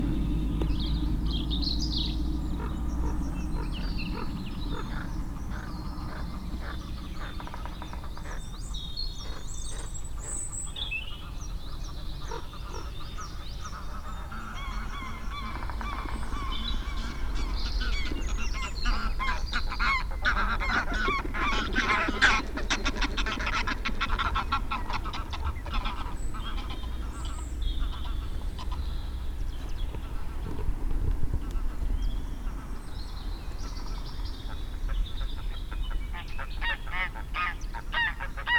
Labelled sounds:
Greylag Goose (Anser anser)
- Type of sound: call, flight call
- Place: Dervaig, Argyll and Bute, United Kingdom
- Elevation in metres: 0
- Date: 2013-04-17 06:26
- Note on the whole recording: Greylag calls soundscape ... not filtered ... parabolic